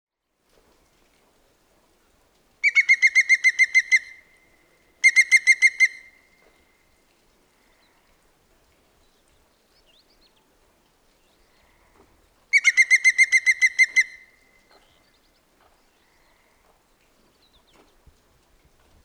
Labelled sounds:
Levaillant's Woodpecker (Picus vaillantii)
- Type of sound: song
- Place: Oukaimeden, Morocco
- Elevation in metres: 2600
- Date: 2014-03-13 17:00